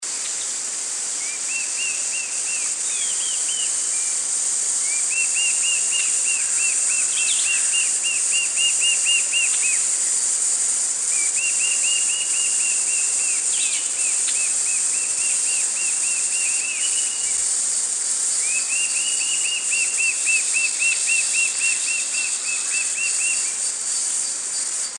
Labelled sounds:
Sibilant Sirystes (Sirystes sibilator)
- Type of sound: song
- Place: Reserva Biológica de Sooretama, ES, Brazil
- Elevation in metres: 90
- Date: 1998-10-29 09:45